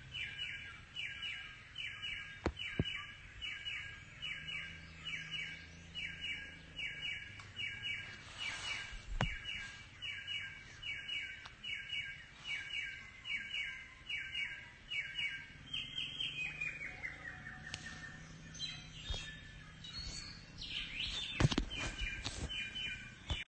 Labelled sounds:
Bare-throated Whistler (Pachycephala nudigula)
- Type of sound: song